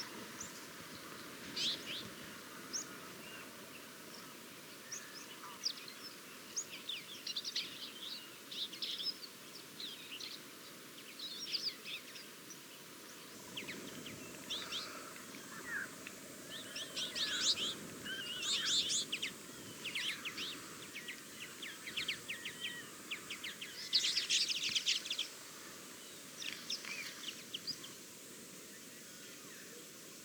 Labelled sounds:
Twite (Linaria flavirostris)